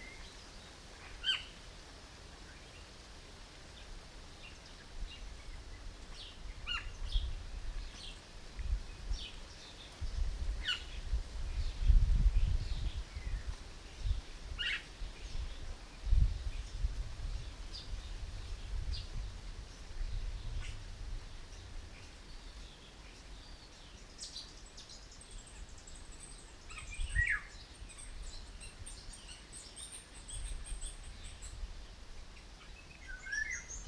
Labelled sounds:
Eurasian Golden Oriole (Oriolus oriolus)